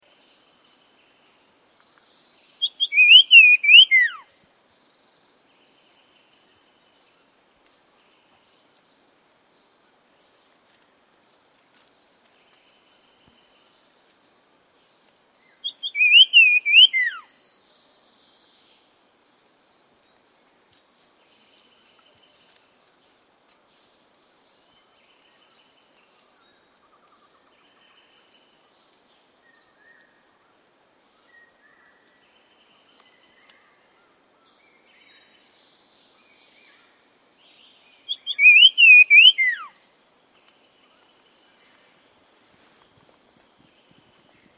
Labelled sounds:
Sikkim Wedge-billed Babbler (Stachyris humei)
- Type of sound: call, song
- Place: Below Bompu Camp Eagles Nest at 1600 m, India
- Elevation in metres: 1600
- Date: 2013-04-05 11:30